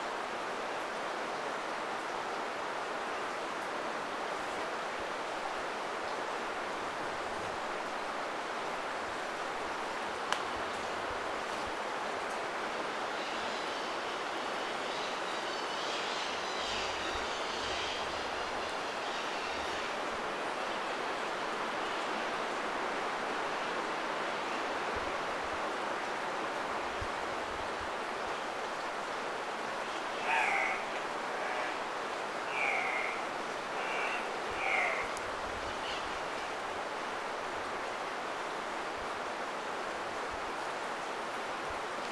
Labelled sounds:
Andean Cock-of-the-rock (Rupicola peruvianus)
- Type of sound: song